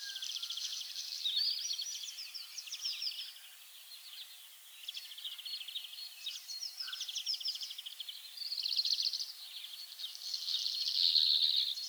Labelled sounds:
Black Redstart (Phoenicurus ochruros)
- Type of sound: song